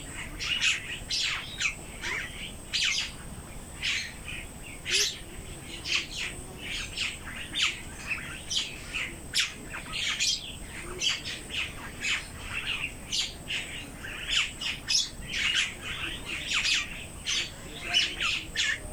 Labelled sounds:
Lesser Blue-eared Starling (Lamprotornis chloropterus)